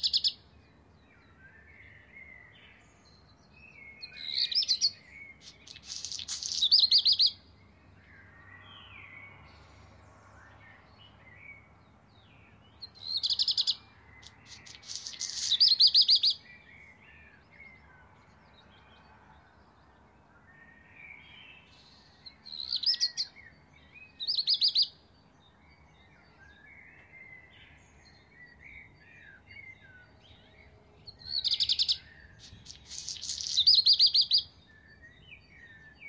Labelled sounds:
Black Redstart (Phoenicurus ochruros)
- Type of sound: song